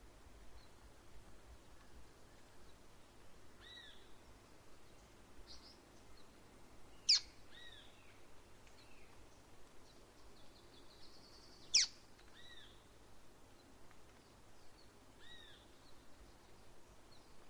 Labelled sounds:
Ash-colored Tapaculo (Myornis senilis)